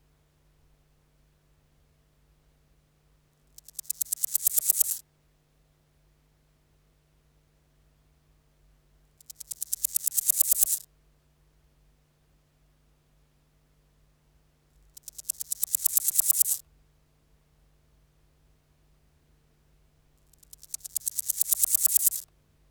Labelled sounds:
Calabrian Gold Grasshopper (Chrysochraon bey-bienkoi)
- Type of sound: calling song